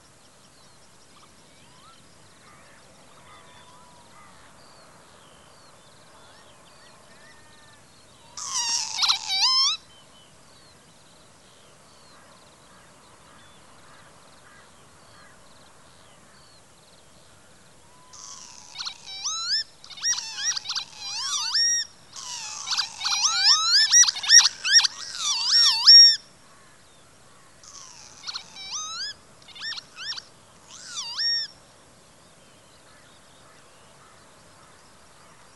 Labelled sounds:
Northern Lapwing (Vanellus vanellus)
- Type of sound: nocturnal flight call